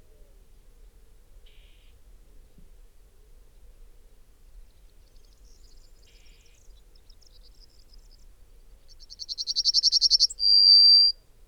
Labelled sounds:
Yellowhammer (Emberiza citrinella)